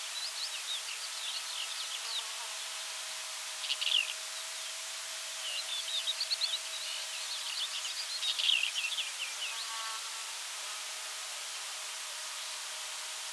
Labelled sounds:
Western Black-eared Wheatear (Oenanthe hispanica)